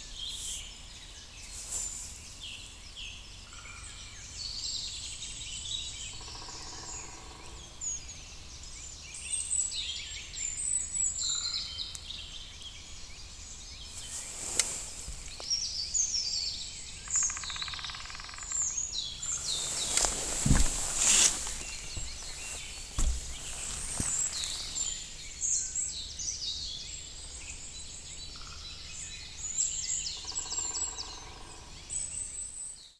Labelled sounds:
White-backed Woodpecker (Dendrocopos leucotos)
- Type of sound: drumming